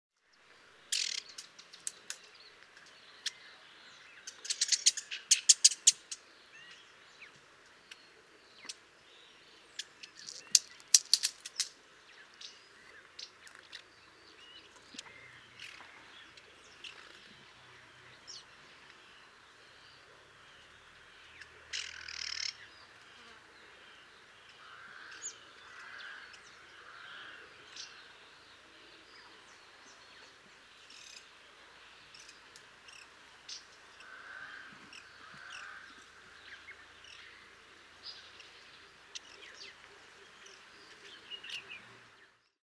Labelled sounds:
Buff-bellied Warbler (Phyllolais pulchella)
- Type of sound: call
- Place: Simbo resort, Lake Langano, Ethiopia
- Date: 2015-12-08 8:30